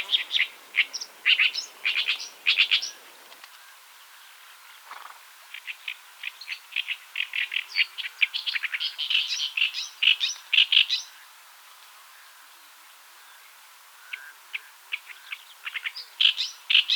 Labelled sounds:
Oriental Reed Warbler (Acrocephalus orientalis)
- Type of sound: song